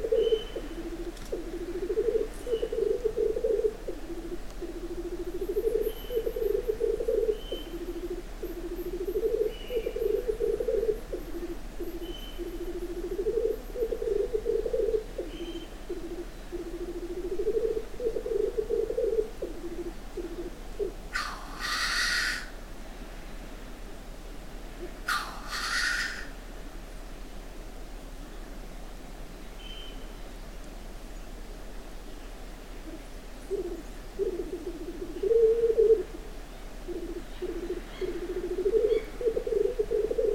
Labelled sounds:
Black Grouse (Lyrurus tetrix)